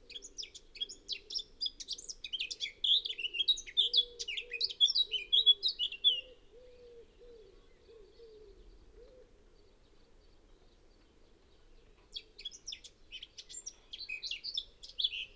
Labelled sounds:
Eurasian Blackcap (Sylvia atricapilla)
- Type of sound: song